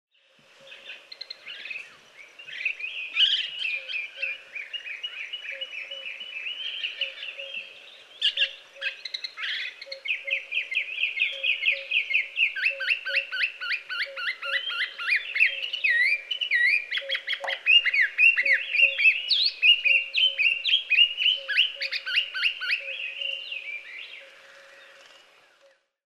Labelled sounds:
Miombo Scrub Robin (Cercotrichas barbata)
- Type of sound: song
- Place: Kasanka National Park, Northern Province, Zambia
- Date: 2016-09-23 05:30